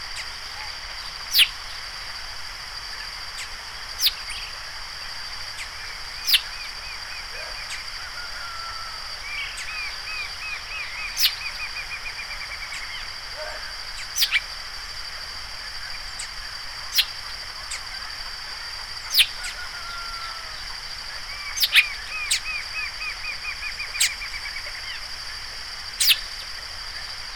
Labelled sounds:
Rufous-capped Antshrike (Thamnophilus ruficapillus)